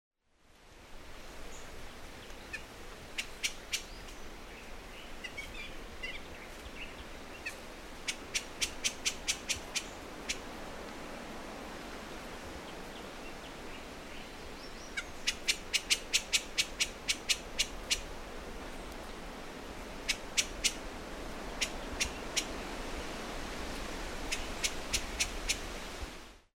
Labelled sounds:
Red-crowned Ant Tanager (Habia rubica)
- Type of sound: drumming, song
- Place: Fazenda Recanto do Sauá, Monteiro Lobato, São Paulo, Brazil
- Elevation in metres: 950
- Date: 2012-07-26 10:00